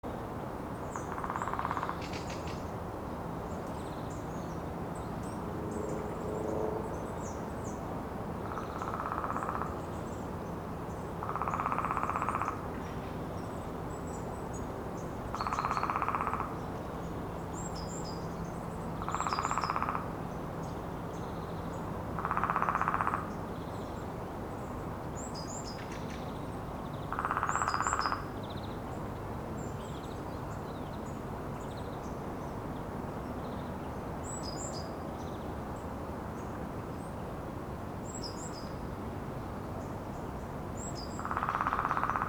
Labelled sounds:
Lesser Spotted Woodpecker (Dryobates minor)
- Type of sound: drumming
- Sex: male
- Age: adult
- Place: Viktoriya, gorod Cheboksary, Chuvashia, Russian Federation
- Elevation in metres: 120
- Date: 2023-03-23 10:00